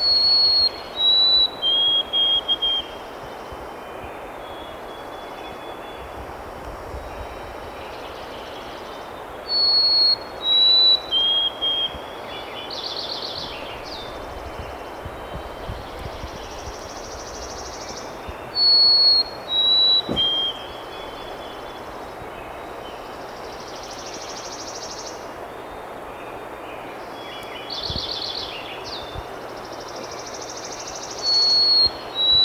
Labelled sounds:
White-throated Sparrow (Zonotrichia albicollis)
- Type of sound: song